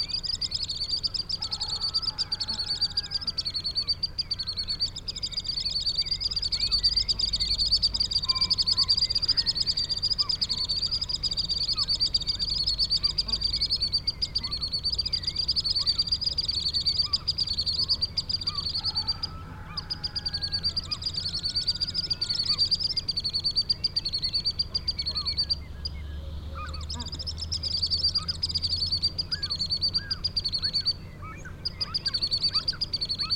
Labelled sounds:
Common Sandpiper (Actitis hypoleucos)